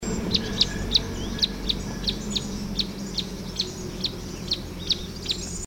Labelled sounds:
White-tailed Nuthatch (Sitta himalayensis)
- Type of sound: call
- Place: satttal uttrakhand, India
- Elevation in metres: 1200
- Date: 2012-05-17